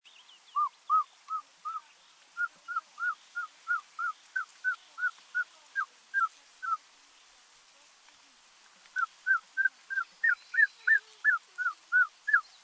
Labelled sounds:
Short-toed Snake Eagle (Circaetus gallicus)
- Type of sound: flight call, song
- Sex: male
- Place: Rivnens'ka city council (near Rivne), Rivnens'ka oblast, Ukraine
- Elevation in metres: 180
- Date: 2015-05-03 11:00